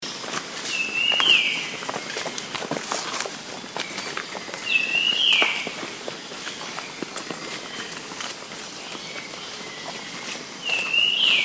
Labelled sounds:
Puff-throated Babbler (Pellorneum ruficeps)
- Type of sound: song
- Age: adult
- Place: Jungle Yoga, Ban Ta Khun District, Surat Thani, Thailand
- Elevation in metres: 120
- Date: 2016-03-02 07:05
- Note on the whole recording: Sweet whistles in a 3-note sequence delivered repeatedly